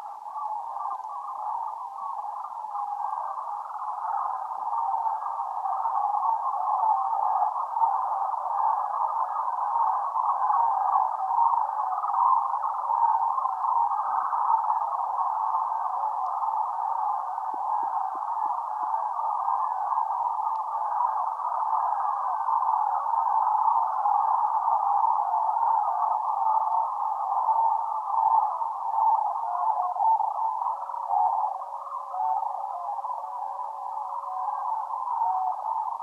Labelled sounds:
Sandhill Crane (Antigone canadensis)
- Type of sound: call